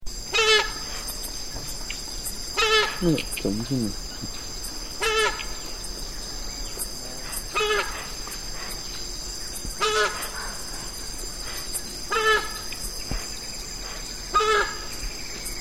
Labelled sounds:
Southern Screamer (Chauna torquata)
- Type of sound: call
- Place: Flor d'Oro, Noel Kempff Mercado NP, Santa Cruz, Bolivia
- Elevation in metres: 200
- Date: 1994-03-04 18:25
- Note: In marsh vegetation along and in the river